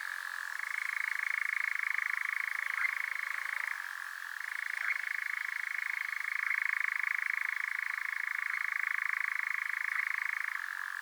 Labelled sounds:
European Nightjar (Caprimulgus europaeus)
- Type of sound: song